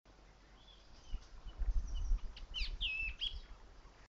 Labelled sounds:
Brown Parrotbill (Cholornis unicolor)
- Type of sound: call
- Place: Singalila Forest, Darjeeling, West Bengal, India
- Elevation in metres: 2900
- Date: 2015-02-21 08:00